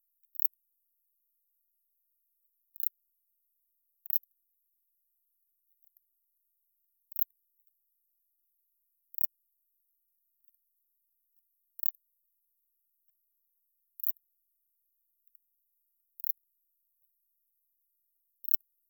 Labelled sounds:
Mediterranean Katydid (Phaneroptera nana)
- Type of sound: calling song
- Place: Arrondissement du Vigan (near Sumène), Gard, Occitanie, France
- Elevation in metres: 200
- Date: 2022-09-22 23:00